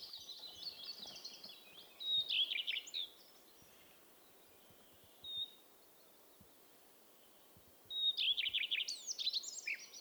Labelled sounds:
Common Redstart (Phoenicurus phoenicurus)
- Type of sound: song